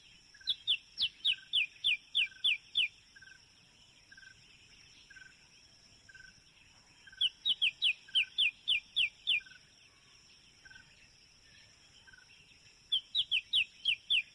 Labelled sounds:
Splendid Sunbird (Cinnyris coccinigastrus)
- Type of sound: song